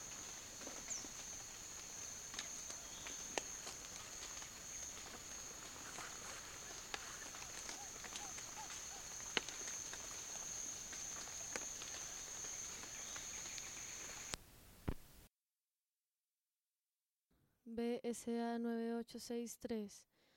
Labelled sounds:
Salvin's Curassow (Mitu salvini)
- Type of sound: call